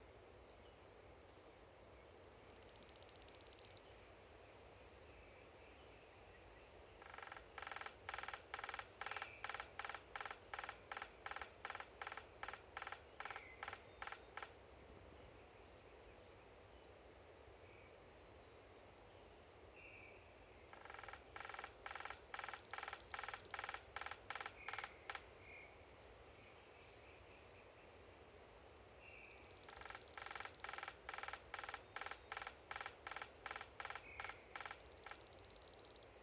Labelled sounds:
Mottled Piculet (Picumnus nebulosus)
- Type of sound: drumming
- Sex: male
- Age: adult
- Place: Parque Nacional de São Joaquim, Urubici, Santa Catarina, Brazil
- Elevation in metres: 1200
- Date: 2021-10-15 07:10
- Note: Parabolic System GM01 / Mic Boya BY-EM1